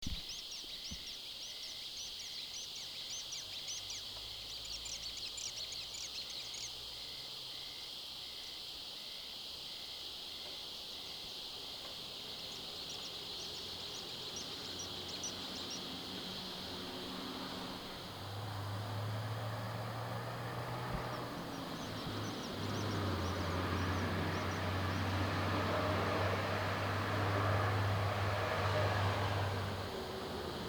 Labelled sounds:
Edible-nest Swiftlet (Aerodramus fuciphagus)
- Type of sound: call
- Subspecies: dammermani
- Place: Danau Mese, Flores, Indonesia
- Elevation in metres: 1200
- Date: 2011-12-08 17:30
- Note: Chattering flock. [Originally considered Collocalia esculenta, I , after considering more experience with vocalizations of Aerodramus, particularly in flight, have to deem this a species o the latter. By default, Aerodramus fuciphagus is the only of its genus